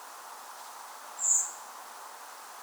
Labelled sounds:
Common Blackbird (Turdus merula)
- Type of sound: flight call, nocturnal flight call
- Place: Hov, Uppsala, Uppsala län, Sweden
- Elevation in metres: 30
- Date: 2021-10-25 04:37